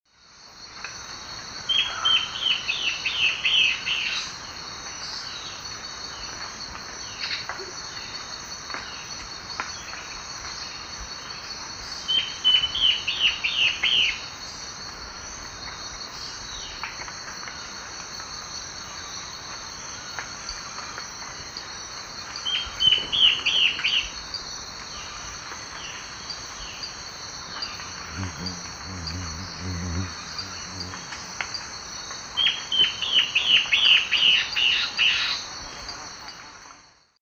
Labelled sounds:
Peruvian Warbling Antbird (Hypocnemis peruviana)
- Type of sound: song
- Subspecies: saturata
- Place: Sucumbíos: 'La Selva Jungle Lodge', n bank Río Napo, Ecuador
- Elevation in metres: 220